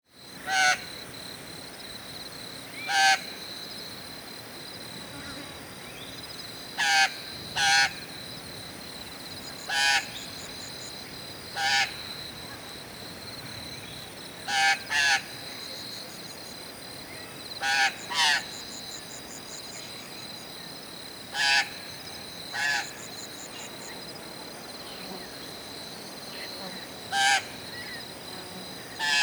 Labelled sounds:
Australian Magpie (Gymnorhina tibicen)
- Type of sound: call
- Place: Nuga Nuga National Park, Queensland, Australia
- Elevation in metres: 280
- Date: 2022-01-29 19:00